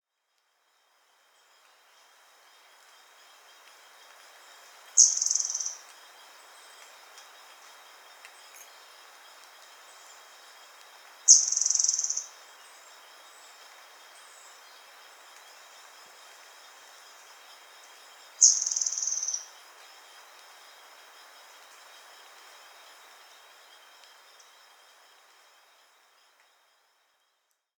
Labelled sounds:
Cinnamon Flycatcher (Pyrrhomyias cinnamomeus)
- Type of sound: song
- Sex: male
- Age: adult
- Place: Otun-Quimbaya, Colombia
- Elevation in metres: 2100
- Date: 2022-07-11 12:13